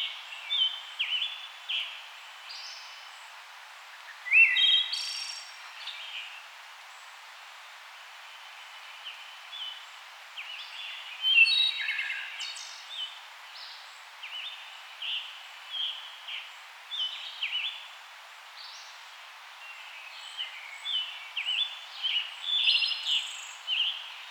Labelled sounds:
Wood Thrush (Hylocichla mustelina)
- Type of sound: song